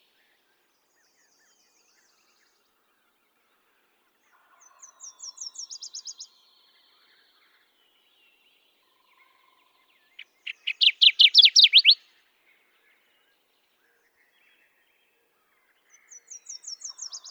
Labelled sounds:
Kirtland's Warbler (Setophaga kirtlandii)
- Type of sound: song